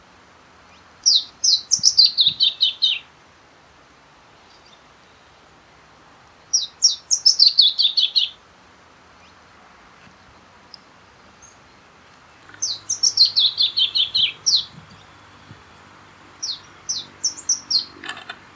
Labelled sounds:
Southern Yellowthroat (Geothlypis velata)
- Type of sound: song
- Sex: male
- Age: adult
- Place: Setor Samambaia, mata seca, perto da UFG-Agronomia, Goiânia-Goiás, Brazil
- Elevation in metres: 750
- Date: 2019-11-22 16:44